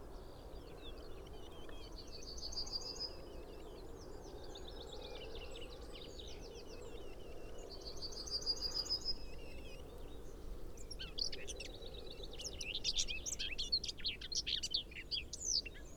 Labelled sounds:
Common Whitethroat (Curruca communis)